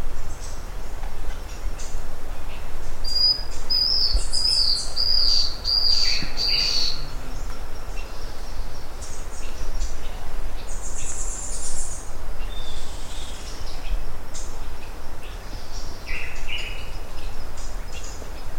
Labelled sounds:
Scaled Antbird (Drymophila squamata)
- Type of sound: song